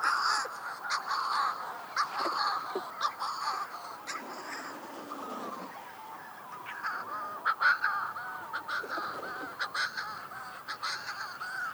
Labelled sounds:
Manx Shearwater (Puffinus puffinus)
- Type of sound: Night flight calling